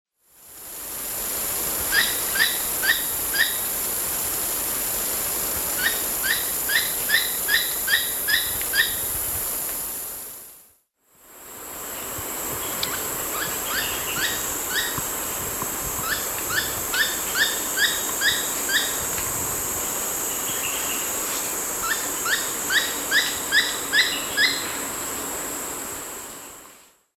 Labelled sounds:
Buff-throated Tody-Tyrant (Hemitriccus rufigularis)
- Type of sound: call
- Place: Napo: km 11.6 Narupa-Loreto road, Ecuador
- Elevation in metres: 1300